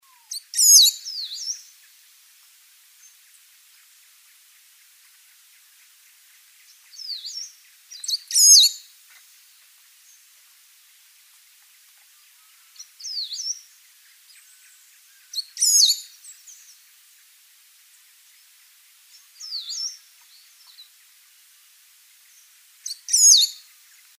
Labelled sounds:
Black-cowled Saltator (Saltator nigriceps)
- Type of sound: song
- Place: Porculla Pass, Peru
- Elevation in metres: 1800
- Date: 2011-01-07